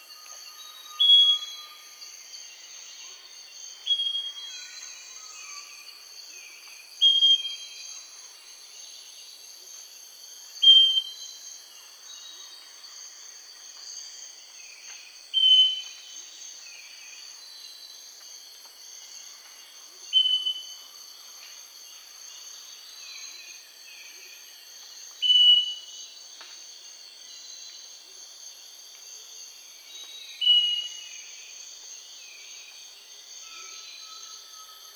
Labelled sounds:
Southern Nightingale-Wren (Microcerculus marginatus)
- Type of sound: song